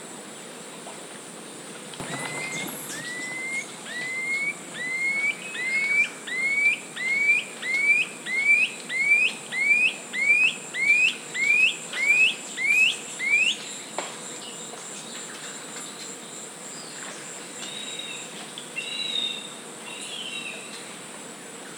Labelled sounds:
Grey Antwren (Myrmotherula menetriesii)
- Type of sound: song
- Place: Area Protegida y Reserva Natural Aquicuana, Bolivia
- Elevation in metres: 140
- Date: 2021-08-18 12:17